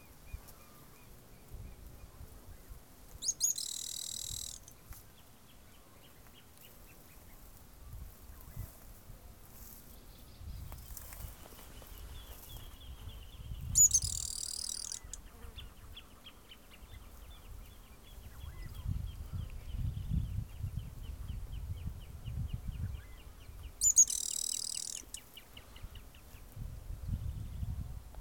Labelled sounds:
Tufted Tit-Spinetail (Leptasthenura platensis)
- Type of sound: song